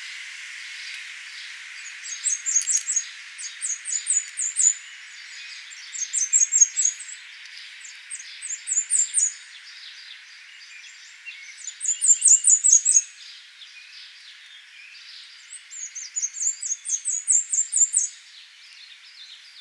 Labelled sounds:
Cape May Warbler (Setophaga tigrina)
- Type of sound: song